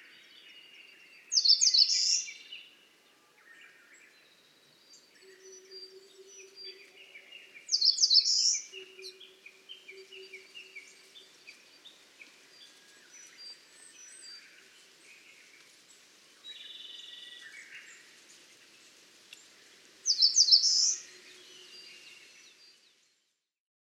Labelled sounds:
Eastern Crowned Warbler (Phylloscopus coronatus)
- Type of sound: song